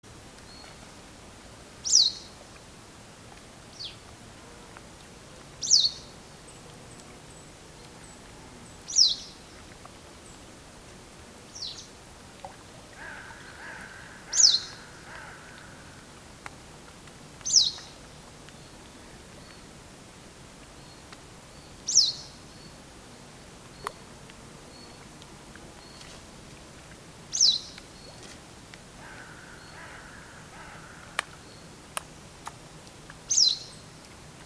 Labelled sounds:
White Wagtail (Motacilla alba)
- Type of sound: call
- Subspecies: alba
- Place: Yurinskiy Rayon, Mari El Republic, Russian Federation
- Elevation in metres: 70
- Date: 2019-08-21 10:30